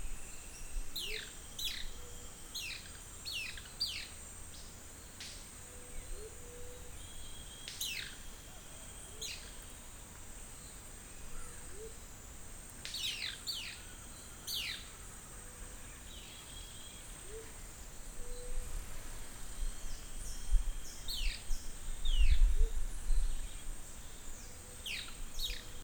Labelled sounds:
Golden-collared Manakin (Manacus vitellinus)
- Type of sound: song